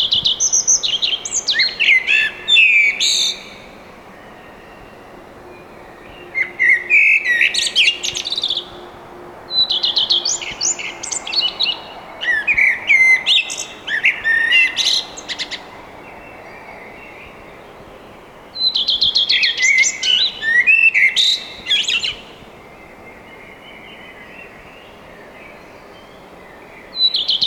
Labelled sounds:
Common Redstart (Phoenicurus phoenicurus)
- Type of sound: song